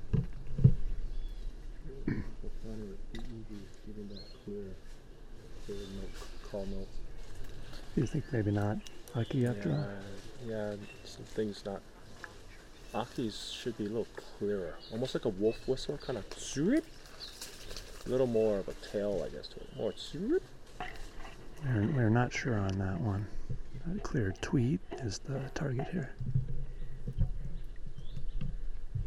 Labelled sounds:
Hawaii Amakihi (Chlorodrepanis virens)
- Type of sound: call